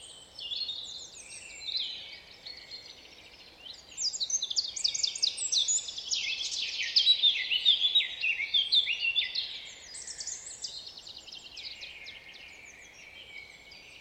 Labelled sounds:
Eurasian Blackcap (Sylvia atricapilla)
- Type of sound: song